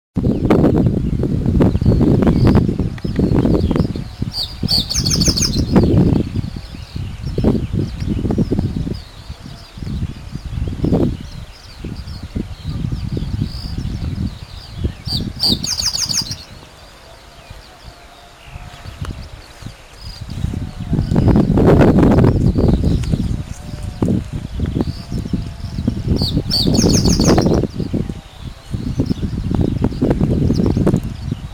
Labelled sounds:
Common Reed Bunting (Emberiza schoeniclus)
- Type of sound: song
- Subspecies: ukrainae
- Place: Toky, Pidvolochys'kyi district, Ternopil's'ka oblast, Ukraine
- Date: 2017-03-23 10:30